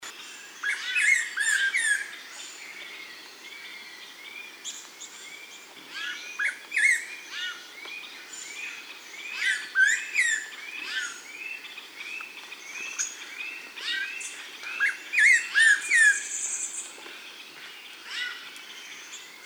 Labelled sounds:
Black-throated Grosbeak (Saltator fuliginosus)
- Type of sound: song
- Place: Boa Nova wet forest, Bahia, Brazil
- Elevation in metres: 800
- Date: 2001-11-07 05:56
- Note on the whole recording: humid forest - natural - 25-30m above mic